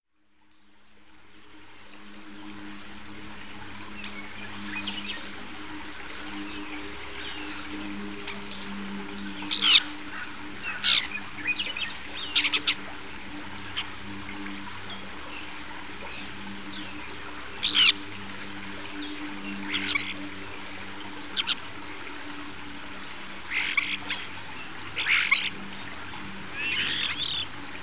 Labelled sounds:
Common Starling (Sturnus vulgaris)
- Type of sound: imitation, song
- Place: El Chorro Regional Park, San Luis Obispo, CA, United States
- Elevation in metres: 96
- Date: 1998-03-14